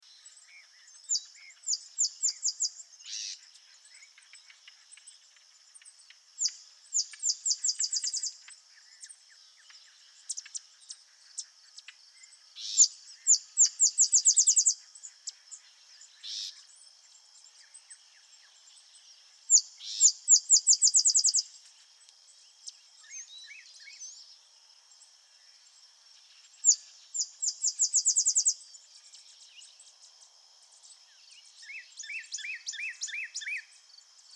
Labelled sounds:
Rufous-winged Sparrow (Peucaea carpalis)
- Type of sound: song
- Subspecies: carpalis
- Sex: male
- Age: adult
- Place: San Bernardino National Wildlife Refuge, Cochise County, Arizona, United States
- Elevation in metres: 1100
- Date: 2020-07-15 07:03
- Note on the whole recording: singing a short, simple song from inside a mesquite thicket; not seen